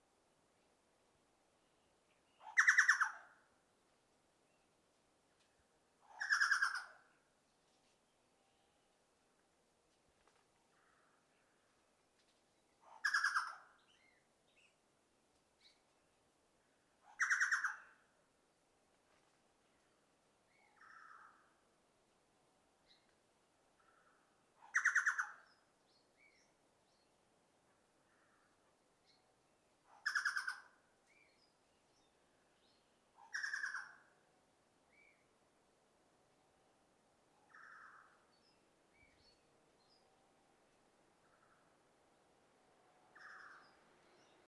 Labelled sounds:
Chucao Tapaculo (Scelorchilus rubecula)
- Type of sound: song